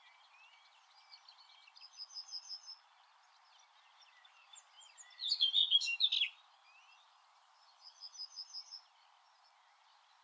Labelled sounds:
Common Whitethroat (Curruca communis)
- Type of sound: song